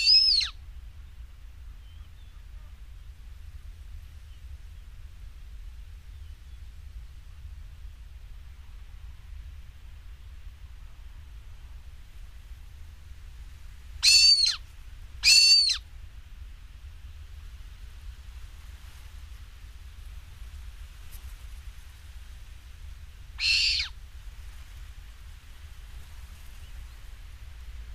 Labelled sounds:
Montagu's Harrier (Circus pygargus)
- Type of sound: call